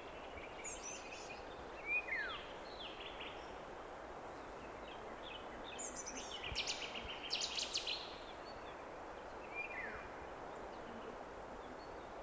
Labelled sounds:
Cetti's Warbler (Cettia cetti)
- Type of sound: song